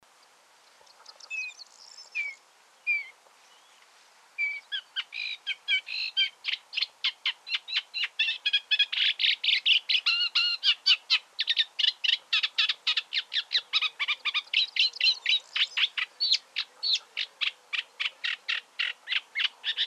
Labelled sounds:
Eurasian Reed Warbler (Acrocephalus scirpaceus)
- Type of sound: song
- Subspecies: scirpaceus
- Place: Fen End Farm, (near Cottenham), Cambridgeshire, England, United Kingdom
- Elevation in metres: 0
- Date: 2019-07-25 05:59